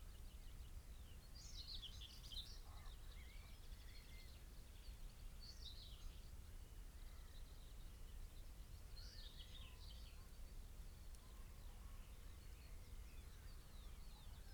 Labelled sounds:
Common Whitethroat (Curruca communis)
- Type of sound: song